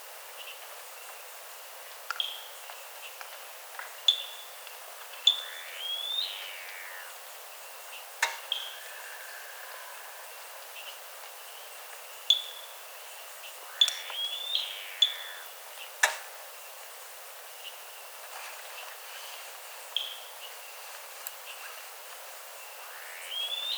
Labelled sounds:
Swallow-tailed Nightjar (Uropsalis segmentata)
- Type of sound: song